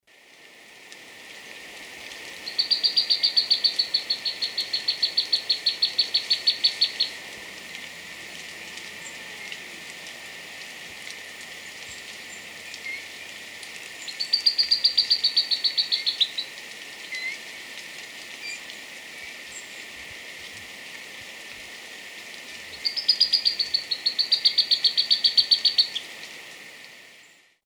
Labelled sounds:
White-throated Tyrannulet (Mecocerculus leucophrys)
- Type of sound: call
- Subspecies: rufomarginatus
- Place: Pichincha: 1.5 km NW Papallacta Pass, Ecuador
- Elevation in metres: 3700